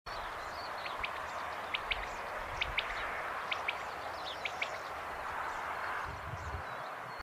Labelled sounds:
Common Quail (Coturnix coturnix)
- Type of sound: song
- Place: parque del tamarguillo, sevilla, andalucía, Spain
- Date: 2015-05-08